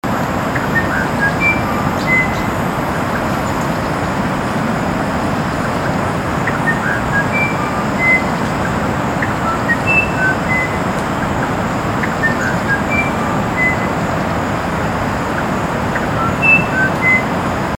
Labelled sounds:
Musician Wren (Cyphorhinus arada)
- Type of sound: song
- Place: Arapahu, Muskita krikri, Suriname
- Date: 2005-06-03